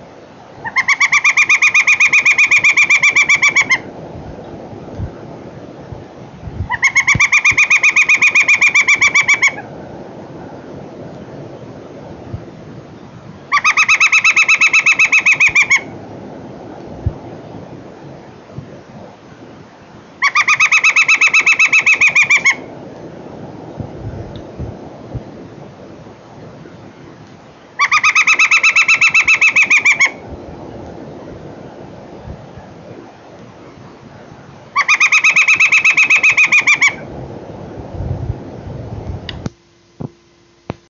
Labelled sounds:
Koepcke's Screech Owl (Megascops koepckeae)
- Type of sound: song